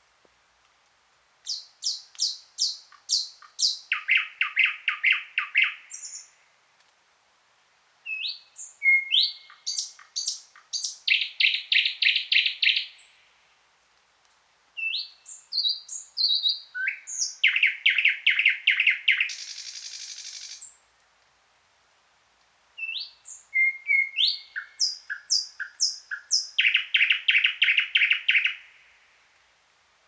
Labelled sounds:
Thrush Nightingale (Luscinia luscinia)
- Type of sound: song